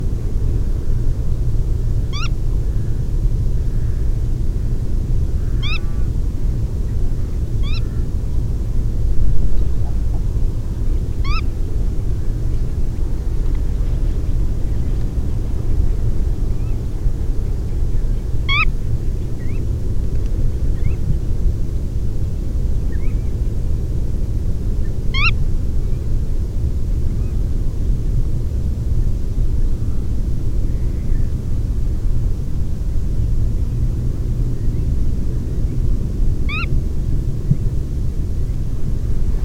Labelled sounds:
Bar-tailed Godwit (Limosa lapponica)
- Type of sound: flight call
- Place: Ireland (near Tacumshane), Wexford, County Wexford, Ireland
- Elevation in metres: 0
- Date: 2021-09-13 14:00